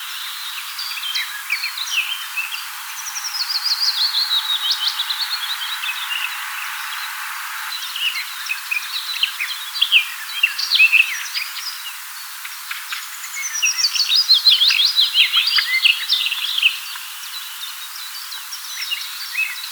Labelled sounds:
Garden Warbler (Sylvia borin)
- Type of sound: song
- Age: adult
- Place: Kjosen, Bardu, Troms og Finnmark, Norway
- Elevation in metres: 60
- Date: 2021-06-07 03:00
- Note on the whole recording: Mixpre3 II, Telinga MK2 Lakeside with mountain face behind with Ring Ouzel singing